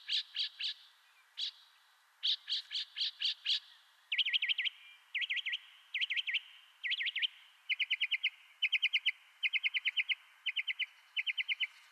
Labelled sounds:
Northern Mockingbird (Mimus polyglottos)
- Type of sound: song